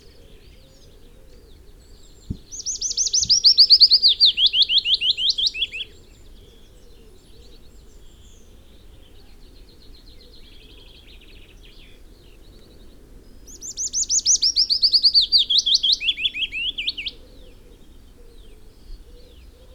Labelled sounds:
Willow Warbler (Phylloscopus trochilus)
- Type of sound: song